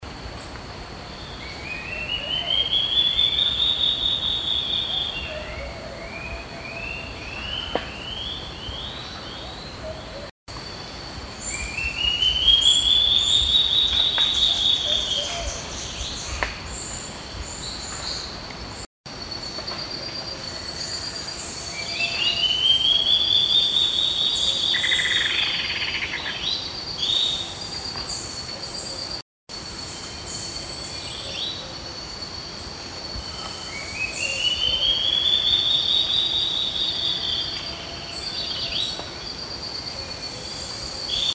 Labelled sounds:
Olivaceous Woodcreeper (Sittasomus griseicapillus)
- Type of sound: song
- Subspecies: amazonus
- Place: Napo: Napo Galeras, Ecuador
- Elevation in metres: 1175
- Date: 2005-09-29 07:00